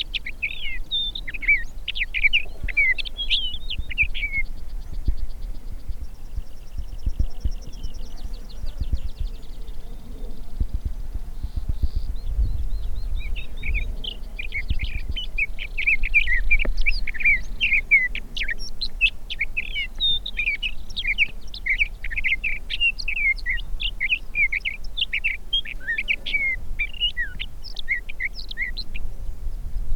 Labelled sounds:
Sage Thrasher (Oreoscoptes montanus)
- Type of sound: song